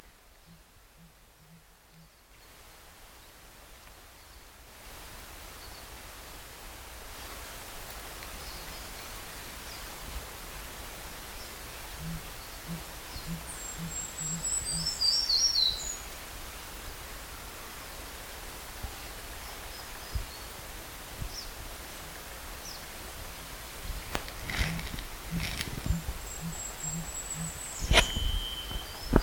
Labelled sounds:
Sooty Grouse (Dendragapus fuliginosus)
- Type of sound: song
- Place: Mount Seymour, Vancouver, Greater Vancouver, British Columbia, Canada
- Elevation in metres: 1000
- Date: 2017-05-25 13:00
- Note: Hello, I would like to know what bird sings between the second 14 and 16. Thank you